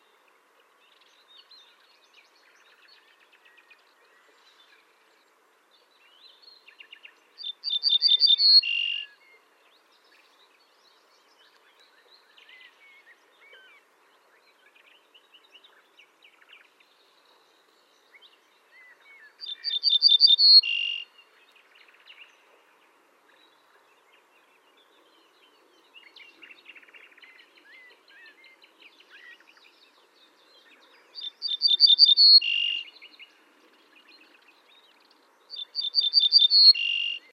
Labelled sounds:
Ortolan Bunting (Emberiza hortulana)
- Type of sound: song